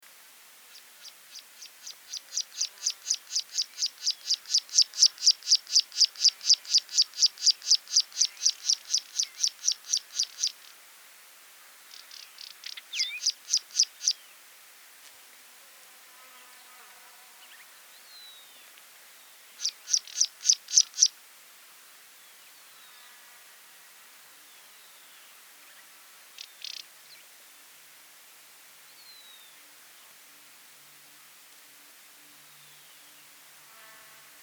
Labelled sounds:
Drakensberg Prinia (Prinia hypoxantha)
- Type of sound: song
- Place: nr Daggakraal, Pixley Ka Seme Local Municipality, Eastvaal District Council, Mpumalanga, South Africa
- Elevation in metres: 1800
- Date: 2019-11-04 08:53